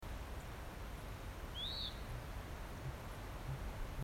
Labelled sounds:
Western Wood Pewee (Contopus sordidulus)
- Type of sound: song
- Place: Mammoth Lakes, Mono County, California, United States
- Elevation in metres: 2600
- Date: 2022-05-29 07:00